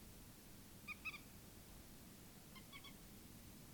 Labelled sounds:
Common Moorhen (Gallinula chloropus)
- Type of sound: nocturnal flight call
- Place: North Leigh, Oxfordshire, United Kingdom
- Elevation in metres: 140
- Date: 2020-04-27 01:30